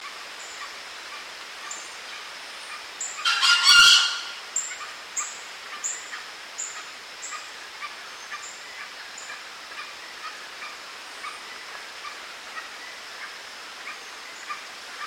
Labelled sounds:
Green Junglefowl (Gallus varius)
- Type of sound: song
- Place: Pintumas, Alor Island, Indonesia
- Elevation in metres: 40
- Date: 2012-08-09 08:00
- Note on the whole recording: Duet, ?female giving rapid contact notes